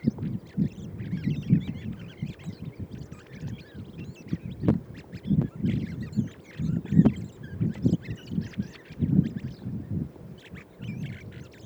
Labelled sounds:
Fieldfare (Turdus pilaris)